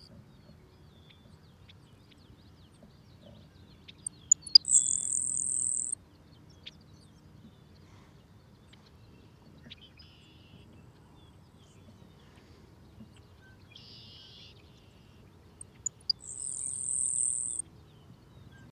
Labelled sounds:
Grasshopper Sparrow (Ammodramus savannarum)
- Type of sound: song